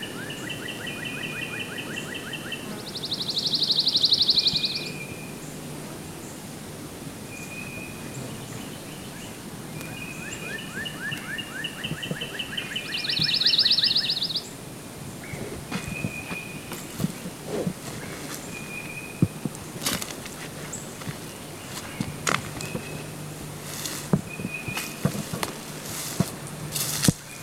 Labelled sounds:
Pine Warbler (Setophaga pinus)
- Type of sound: song